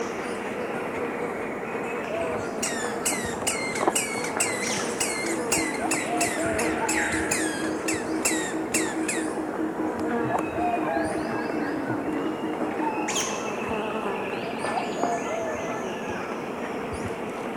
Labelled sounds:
Black-girdled Barbet (Capito dayi)
- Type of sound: song
- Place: Rio Cristalino Jungle Lodge, Mato Grosso, Brazil
- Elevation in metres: 200
- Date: 2005-07-21 09:00